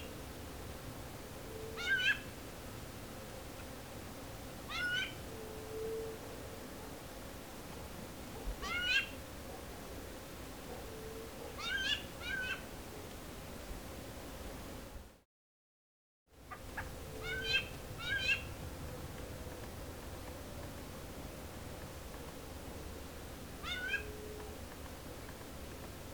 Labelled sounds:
Rufous-bellied Thrush (Turdus rufiventris)
- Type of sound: call